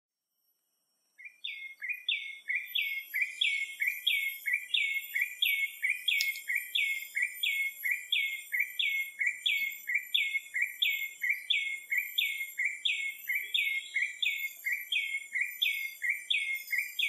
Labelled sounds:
Rufous-tailed Tailorbird (Orthotomus sericeus)
- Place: Sungai Congkak, Selangor, Malaysia
- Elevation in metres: 150
- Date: 2019-05-18 12:56